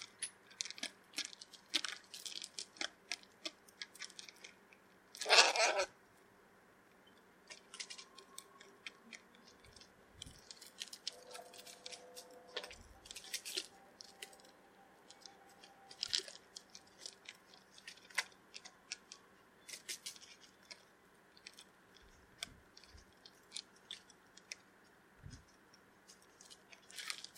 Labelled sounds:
Hooded Crow (Corvus cornix)
- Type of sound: subsong